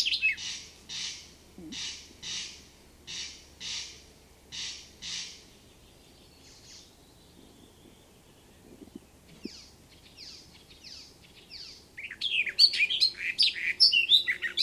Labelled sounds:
Barred Warbler (Curruca nisoria)
- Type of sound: song